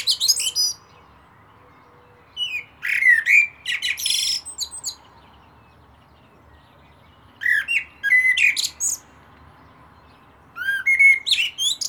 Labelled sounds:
Common Blackbird (Turdus merula)
- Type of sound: song